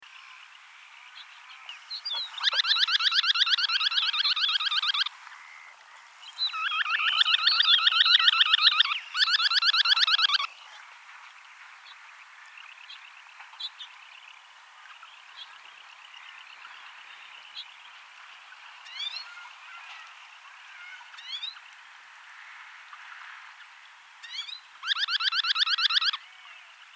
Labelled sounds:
Semipalmated Sandpiper (Calidris pusilla)
- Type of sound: call
- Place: Point Barrow (base of) North Slope, Alaska, United States
- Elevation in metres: 0
- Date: 2015-06-14 14:52